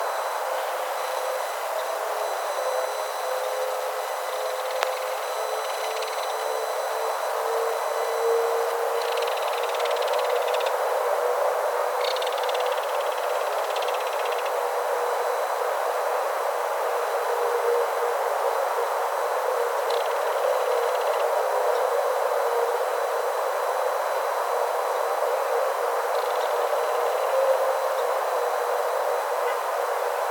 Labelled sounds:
Belted Kingfisher (Megaceryle alcyon)
- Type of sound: call
- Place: Ernest Oros Nature Preserve, Avenel, New Jersey, United States
- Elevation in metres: 0
- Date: 2020-01-11 07:00
- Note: Suburban wetlands